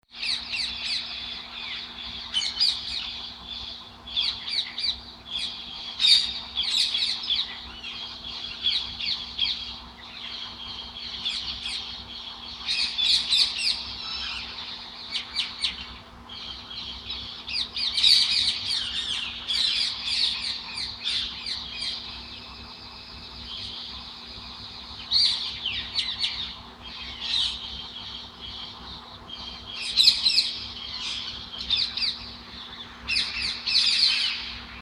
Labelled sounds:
Rose-ringed Parakeet (Psittacula krameri)
- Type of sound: call
- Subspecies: manillensis
- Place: Kalapet, Villupuram, Tamil Nadu, India
- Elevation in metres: 30
- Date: 2014-07-12 17:30
- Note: Was the recording modified significantly? No Habitat: Urban, buildings. Behavior: A flock of birds sitting together and preening